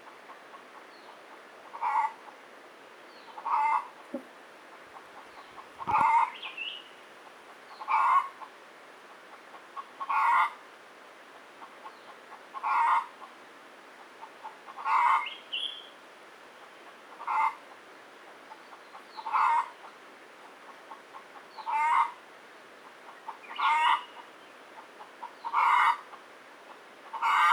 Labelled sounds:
Red Junglefowl (Gallus gallus)
- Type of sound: call